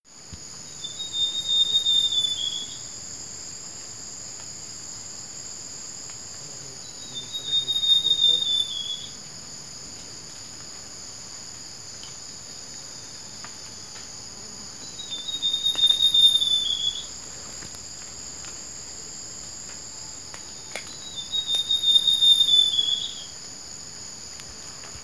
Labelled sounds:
Amazonian Grosbeak (Cyanoloxia rothschildii)
- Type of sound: song
- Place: Ceima cachivera, Mitú, Colombia
- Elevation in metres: 200
- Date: 2020-01-21 08:07